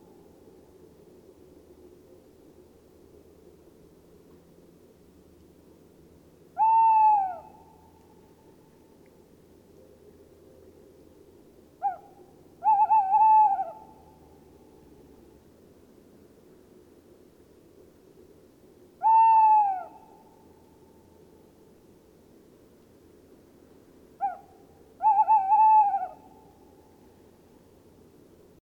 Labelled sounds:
Tawny Owl (Strix aluco)
- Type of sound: Song